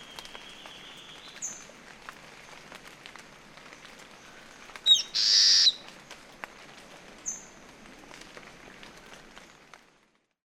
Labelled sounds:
Ochre-rumped Antbird (Drymophila ochropyga)
- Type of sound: song